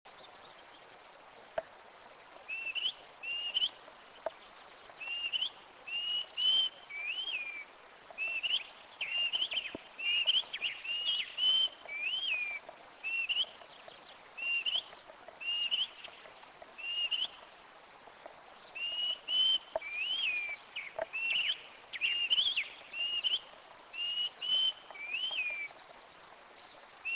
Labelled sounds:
Greater Pewee (Contopus pertinax)
- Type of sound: song
- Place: Rose Canyon Campground, Mount Lemmon, Arizona, United States
- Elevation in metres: 2100
- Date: 2014-04-28 06:30